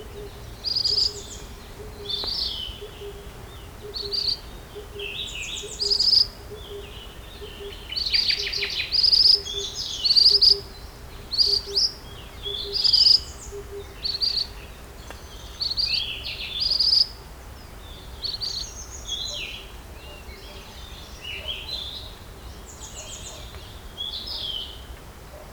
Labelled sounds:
Ashy Minivet (Pericrocotus divaricatus)
- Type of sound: flight call